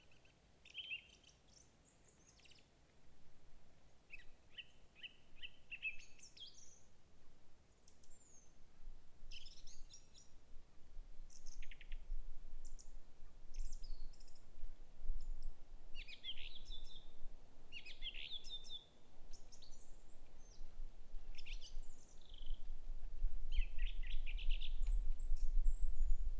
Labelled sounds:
Song Thrush (Turdus philomelos)
- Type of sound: song